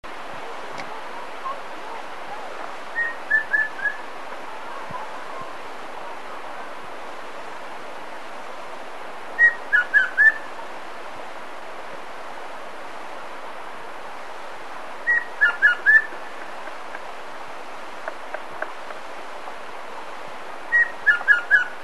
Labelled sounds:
Bay Antpitta (Grallaria capitalis)
- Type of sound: song
- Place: Reyes Rivera's place, Pachachupan, Huanuco, Peru
- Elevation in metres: 2500
- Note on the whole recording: first few possibly influenced by playback